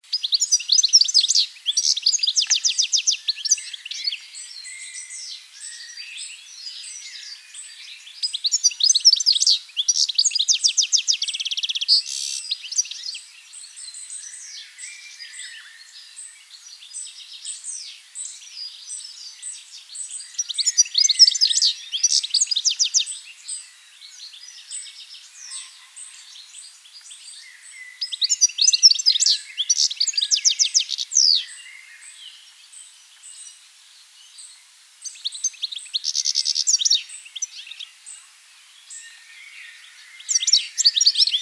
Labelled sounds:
European Goldfinch (Carduelis carduelis)
- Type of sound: song
- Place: Berlin, Spandau, Eiskeller, Germany
- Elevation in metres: 30
- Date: 2020-05-04 16:27